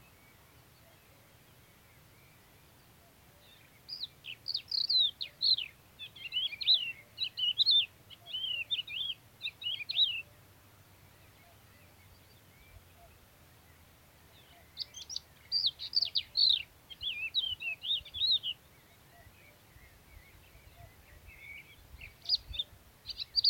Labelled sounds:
Crested Lark (Galerida cristata)
- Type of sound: song